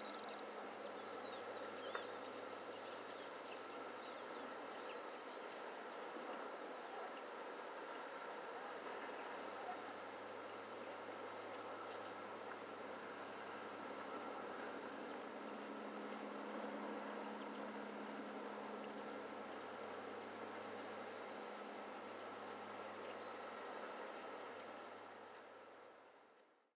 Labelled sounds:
Bohemian Waxwing (Bombycilla garrulus)
- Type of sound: flight call